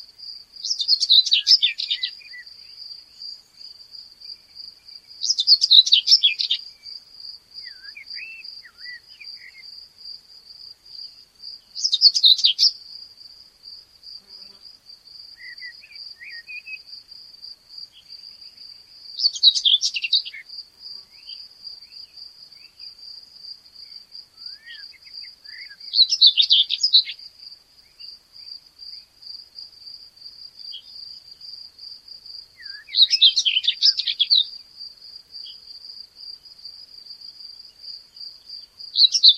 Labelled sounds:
Common Whitethroat (Curruca communis)
- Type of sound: song